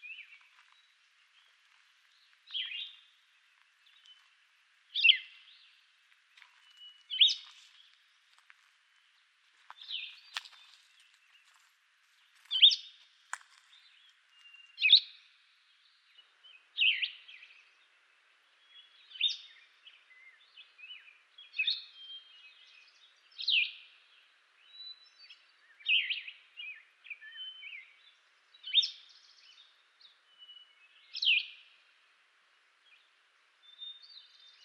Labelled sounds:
Plumbeous Vireo (Vireo plumbeus)
- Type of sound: song